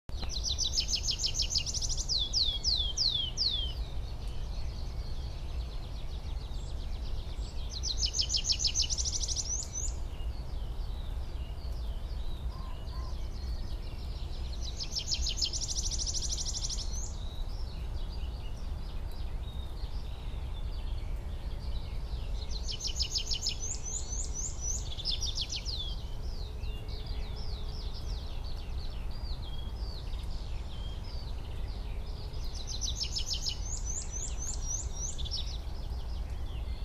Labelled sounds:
Tree Pipit (Anthus trivialis)
- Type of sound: song
- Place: Dahme-Spreewald (near Heidesee), Brandenburg, Germany
- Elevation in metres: 40
- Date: 2014-04-23 06:10